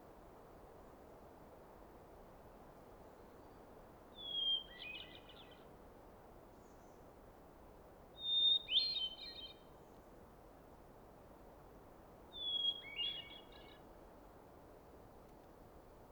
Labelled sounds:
Hermit Thrush (Catharus guttatus)
- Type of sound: song